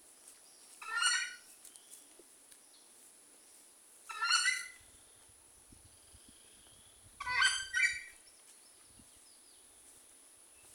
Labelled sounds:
Northern Screamer (Chauna chavaria)
- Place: Charca de Guarinocito, La Dorada, Caldas, Colombia
- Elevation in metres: 180
- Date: 2023-11-01 12:41